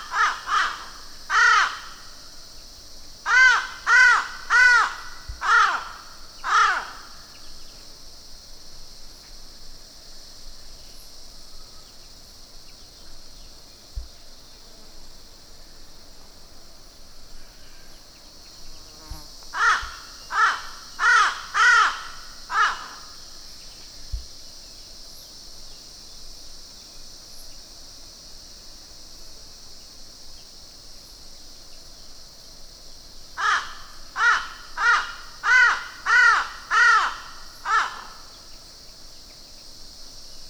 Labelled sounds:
White-billed Crow (Corvus woodfordi)
- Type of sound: call